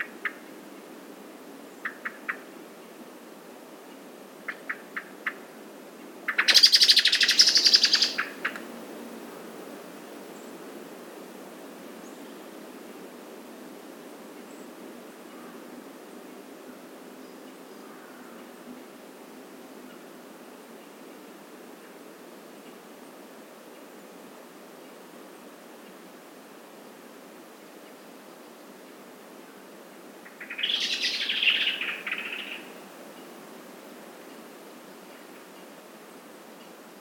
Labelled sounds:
Common Blackbird (Turdus merula)
- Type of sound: alarm call